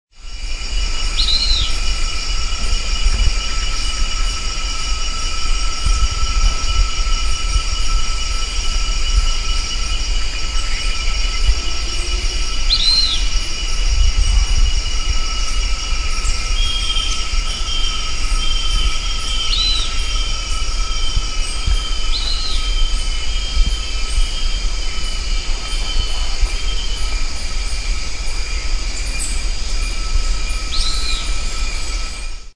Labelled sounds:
Amazonian Scrub Flycatcher (Sublegatus obscurior)
- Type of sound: call?
- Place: Pantiacolla Lodge, Manu, Madre de Dios, Peru
- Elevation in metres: 450
- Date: 2010-10-07 07:45
- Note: After playback of agitated calls (previous cut)